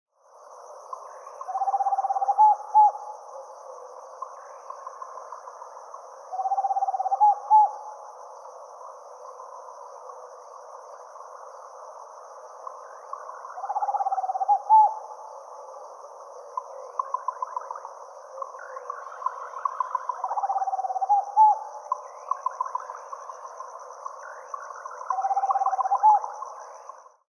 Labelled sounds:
Tropical Screech Owl (Megascops choliba)
- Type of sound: song
- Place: North-east of Taco Pozo, Chaco, Argentina
- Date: 2013-10-22 19:00